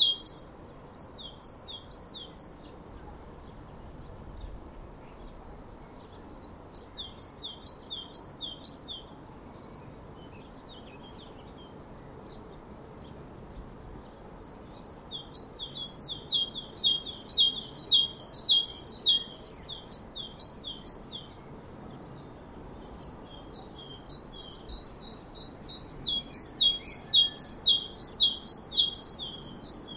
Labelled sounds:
Great Tit (Parus major)
- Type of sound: song